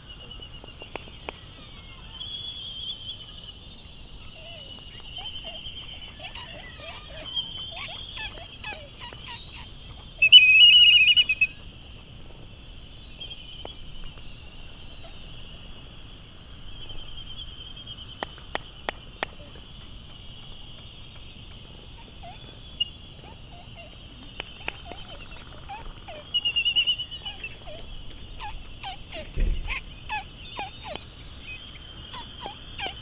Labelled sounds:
Laysan Albatross (Phoebastria immutabilis)